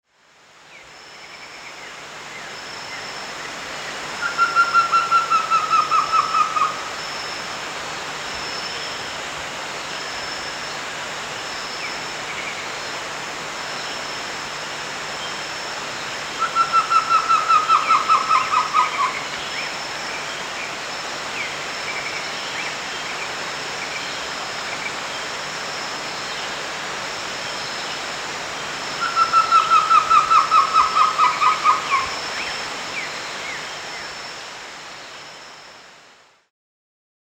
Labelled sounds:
Diard's Trogon (Harpactes diardii)
- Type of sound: song
- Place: Borneo Rainforest Lodge, Danum Valley, Sabah, Borneo, Malaysia
- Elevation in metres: 240